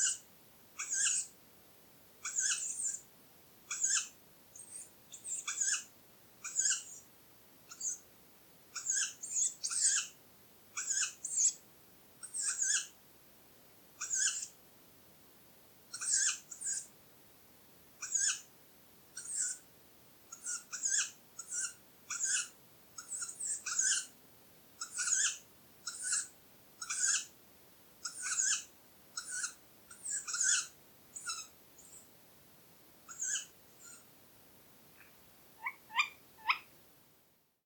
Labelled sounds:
Tawny Owl (Strix aluco)
- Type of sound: begging call